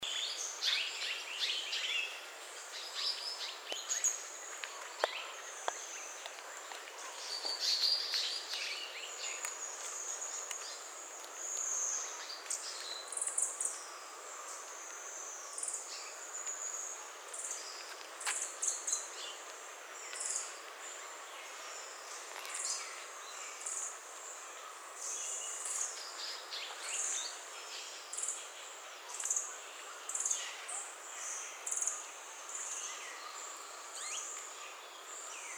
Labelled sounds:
Seychelles Paradise Flycatcher (Terpsiphone corvina)
- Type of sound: call, song
- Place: S of harbor, La Digue Is., Seychelles
- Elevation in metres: 5
- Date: 2008-12-08 10:00
- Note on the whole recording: Calls of several birds